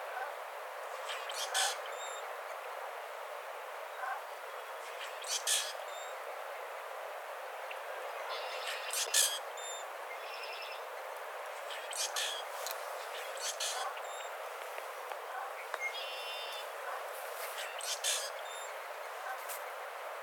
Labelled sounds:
Common Grackle (Quiscalus quiscula)
- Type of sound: call